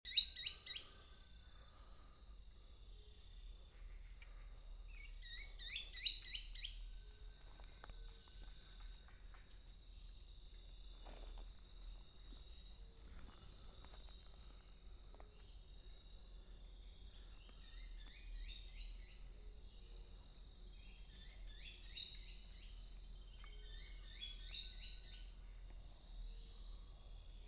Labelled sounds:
Grey-throated Leaftosser (Sclerurus albigularis)
- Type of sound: song
- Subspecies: propinquus
- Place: El Dorado Lodge, Santa Marta, Magdalena, Colombia
- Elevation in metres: 1900
- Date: 2016-04-04 18:00